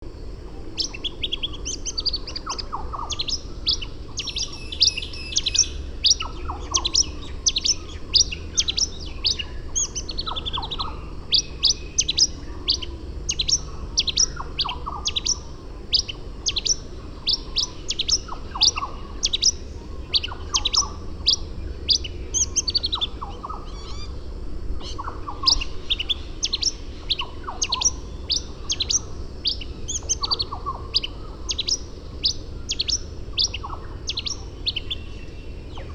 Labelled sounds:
Dusky Myzomela (Myzomela obscura)
- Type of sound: song
- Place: Yorkeys Knob, Queensland, Australia
- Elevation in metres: 10
- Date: 2011-11-12 05:30
- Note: in town